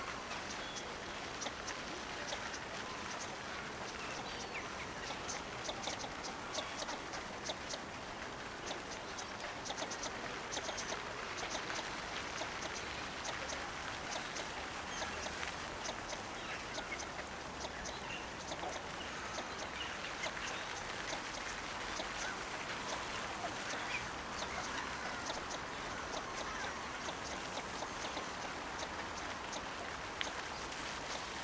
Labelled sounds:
Northern Shoveler (Spatula clypeata)
- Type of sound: call
- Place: Cork Lough, Cork City, County Cork, Ireland
- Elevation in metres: 20
- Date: 2020-10-27 11:30